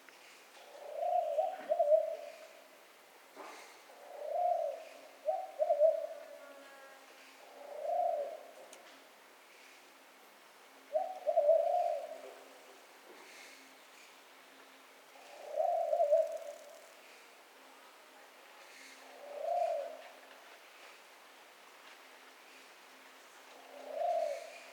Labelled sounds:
Plumbeous Pigeon (Patagioenas plumbea)